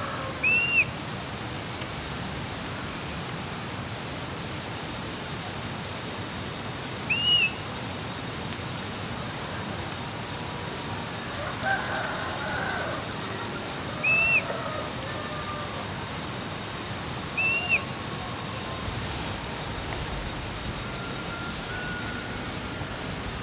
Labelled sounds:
Streak-throated Bush Tyrant (Myiotheretes striaticollis)
- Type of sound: call